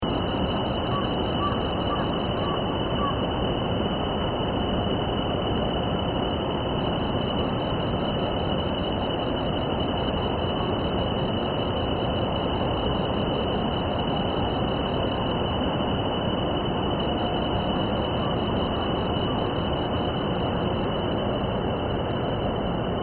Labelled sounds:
Slaty-legged Crake (Rallina eurizonoides)
- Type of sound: flight call
- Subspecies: formosana
- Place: Xinshi District, Tainan City, Taiwan
- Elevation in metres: 40
- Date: 2013-07-01 19:50
- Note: Flight calls given at dusk, heard at 0:01 and 0:17, the 2nd time is very faint as it flew a bit far